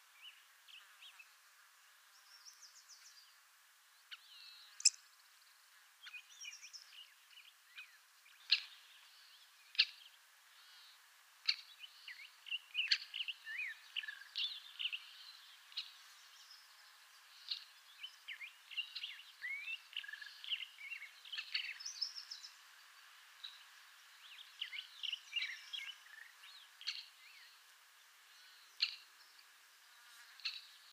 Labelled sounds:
California Thrasher (Toxostoma redivivum)
- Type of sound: call